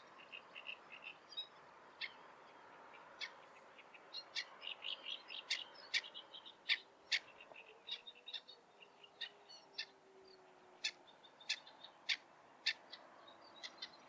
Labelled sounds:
Black-headed Gull (Chroicocephalus ridibundus)
- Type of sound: flight call